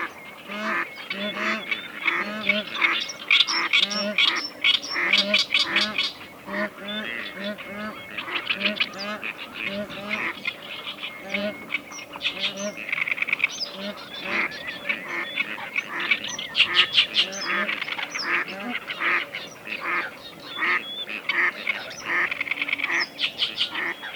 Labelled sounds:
Oriental Reed Warbler (Acrocephalus orientalis)
- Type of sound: song